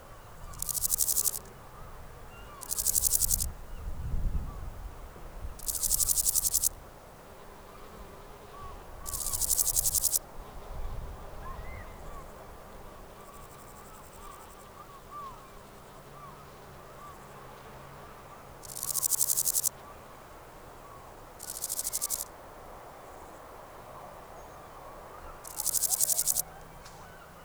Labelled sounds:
Chorthippus binotatus
- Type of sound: calling song
- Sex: male
- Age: adult
- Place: Bretagne, Crozon, E. Pointe des Grottes, France
- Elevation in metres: 50
- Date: 1992-07-26 14:00
- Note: veel wind, middellange geluiden, social: m